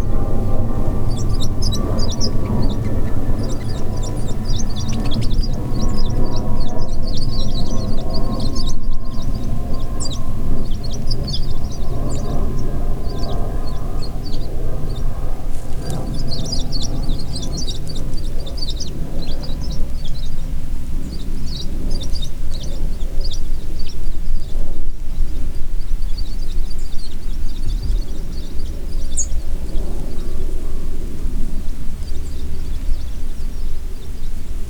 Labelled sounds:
American Tree Sparrow (Spizelloides arborea)
- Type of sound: call